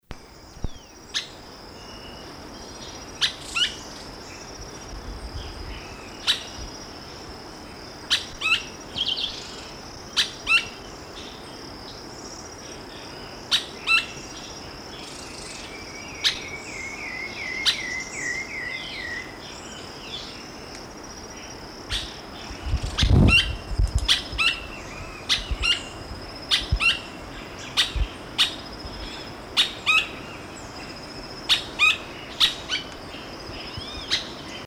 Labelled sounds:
White-eyed Foliage-gleaner (Automolus leucophthalmus)
- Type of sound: call
- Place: Ubatuba, SP. Corcovado, Brazil
- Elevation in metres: 20
- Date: 1994-11-27 07:50